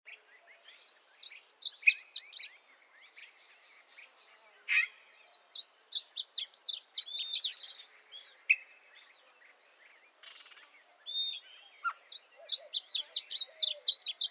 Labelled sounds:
Varied Bunting (Passerina versicolor)
- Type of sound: song
- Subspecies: dickeyae
- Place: Puente San Nicolas, Carretera 16-La Colorada a Yécora, Sonora, Mexico
- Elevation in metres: 600
- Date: 2006-07-12 10:50
- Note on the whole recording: adult male